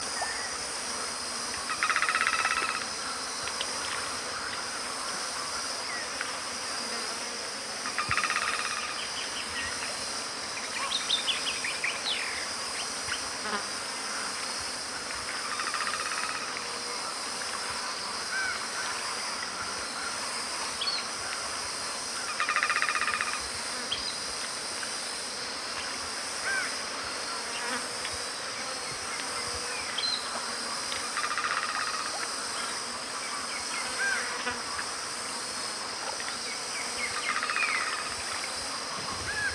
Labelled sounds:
Sunbittern (Eurypyga helias)
- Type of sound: ID certainty 100%. (Archiv. tape 379 side A track 38 seq. A)